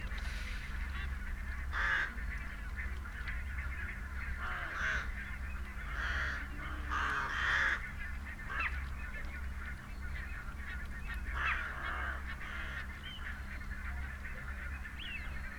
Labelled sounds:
Rook (Corvus frugilegus)